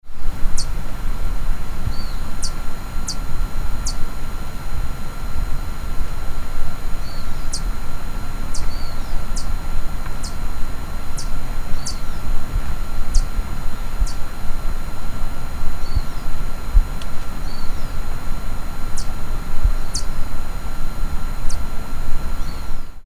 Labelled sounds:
Glowing Puffleg (Eriocnemis vestita)
- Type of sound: call
- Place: Cerro Chinguela, Piura-Cajamarca border, Peru
- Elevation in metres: 3050
- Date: 2010-12-28 10:40
- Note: Agitated with Andean Pygmy-Owl